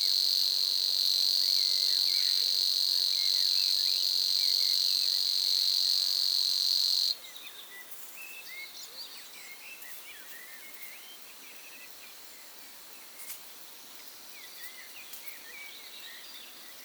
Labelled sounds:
Savi's Warbler (Locustella luscinioides)